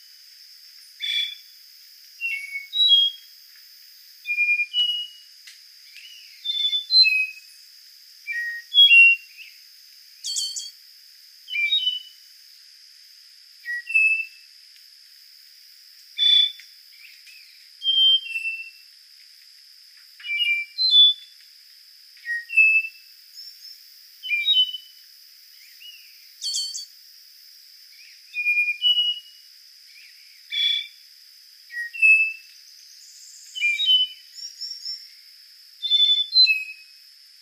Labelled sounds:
Speckled Nightingale-Thrush (Catharus maculatus)
- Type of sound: song